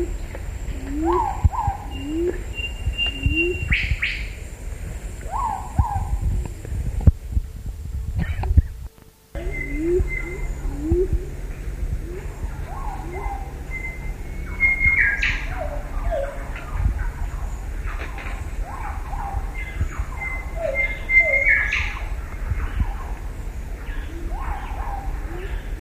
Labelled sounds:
Superb Pitta (Pitta superba)
- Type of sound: call